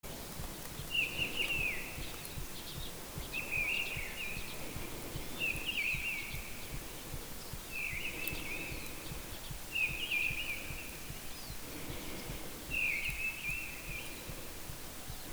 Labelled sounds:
Mistle Thrush (Turdus viscivorus)
- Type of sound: flight call, song
- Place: Gornomariyskiy rayon, Mari El Republic, Russian Federation
- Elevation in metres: 100
- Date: 2016-04-02 05:30